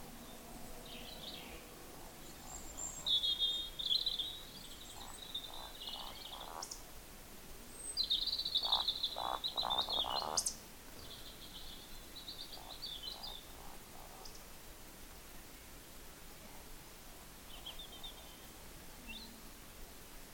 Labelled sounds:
Eurasian Woodcock (Scolopax rusticola)
- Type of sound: flight call
- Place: Ireland (near Knocks West), Limerick, County Limerick, Ireland
- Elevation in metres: 360
- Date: 2021-05-07 23:00